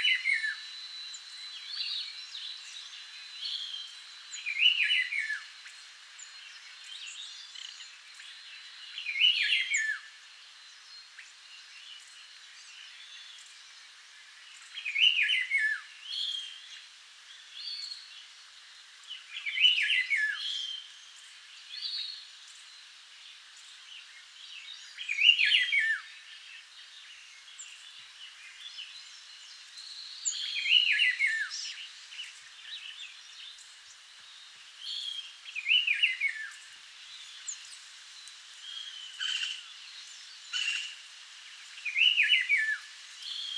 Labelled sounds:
Rufous-browed Peppershrike (Cyclarhis gujanensis)
- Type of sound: song